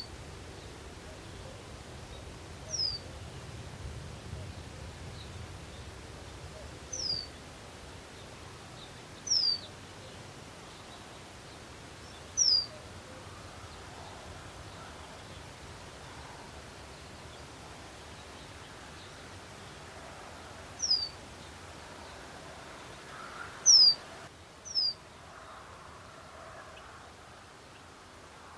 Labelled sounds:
Eurasian Penduline Tit (Remiz pendulinus)
- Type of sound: call